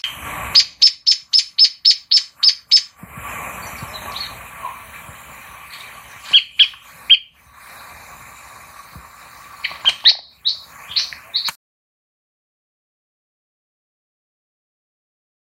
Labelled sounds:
Bar-throated Minla (Actinodura strigula)
- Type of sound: call
- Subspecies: malayana
- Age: adult
- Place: Near summit of Gunung Brinchang, Cameron Highlands, Pahang, Malaysia
- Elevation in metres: 1900
- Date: 2000-05-15 11:22
- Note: The recording was not modified except to remove extraneous hissing sounds caused during recording. Another small flock of 3-4, actively foraging in the branches of a tree in upper montane forest. As they flew away, the rapid whirring wingbeats were also recorded at the end of this sound clip. Except for intermittent periods of mist, it was sunny